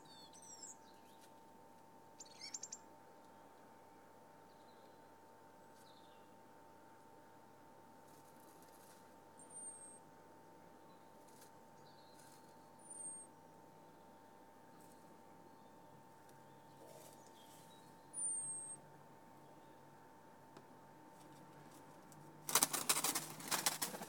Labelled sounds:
Common Blackbird (Turdus merula)
- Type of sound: alarm call